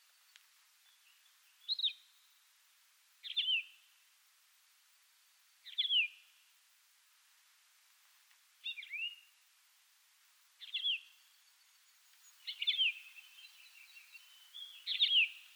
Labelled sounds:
Cassin's Finch (Haemorhous cassinii)